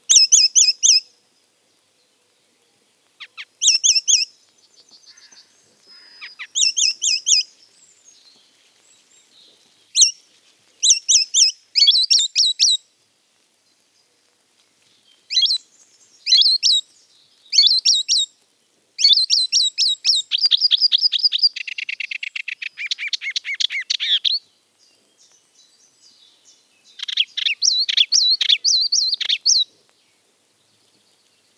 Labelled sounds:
Icterine Warbler (Hippolais icterina)
- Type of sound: song